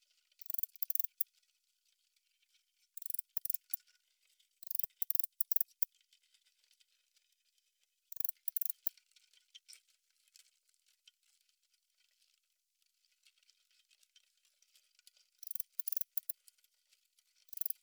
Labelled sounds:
Alpine Saw Bush-cricket (Barbitistes obtusus)
- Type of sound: rivalry song
- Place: Arrondissement de Nice (near Tende), Alpes-Maritimes, Provence-Alpes-Côte d'Azur, France
- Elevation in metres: 1700
- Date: 2023-08-23 08:00